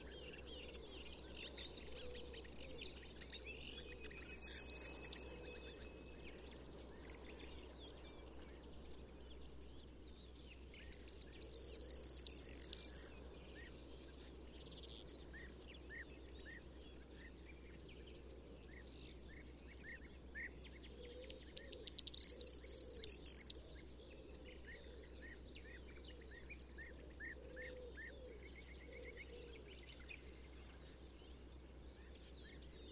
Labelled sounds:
Corn Bunting (Emberiza calandra)
- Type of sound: song